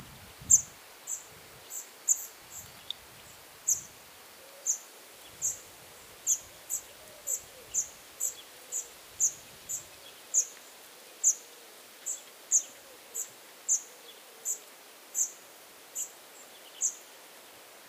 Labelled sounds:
Spotted Flycatcher (Muscicapa striata)
- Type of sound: begging call
- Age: juvenile
- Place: Cinco Villas (near Ardisa), Zaragoza, Aragón, Spain
- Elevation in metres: 420
- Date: 2020-08-17 12:30
- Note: High-pass 1000hz Noise-reduction -5db Normalized -6db Two juveniles begging food to adult